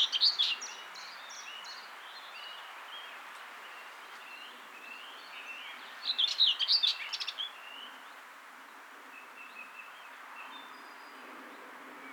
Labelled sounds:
Common Whitethroat (Curruca communis)
- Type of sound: song